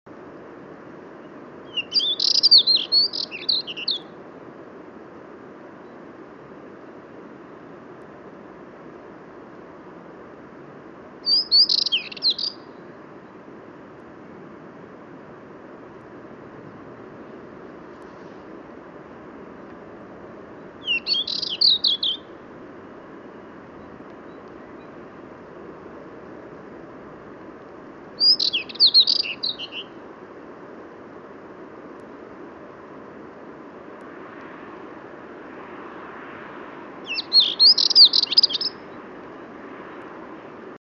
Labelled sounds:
Spectacled Warbler (Curruca conspicillata)
- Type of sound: song
- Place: Leuk VS, Switzerland
- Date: 2008-06-04
- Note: only the 4th record for Switzerland